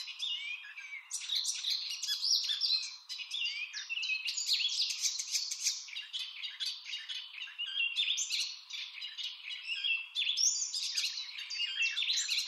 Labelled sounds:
Icterine Warbler (Hippolais icterina)
- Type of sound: song